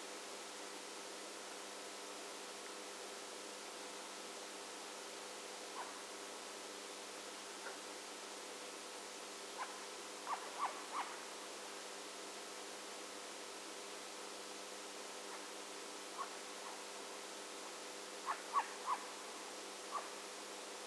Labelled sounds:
Boreal Owl (Aegolius funereus)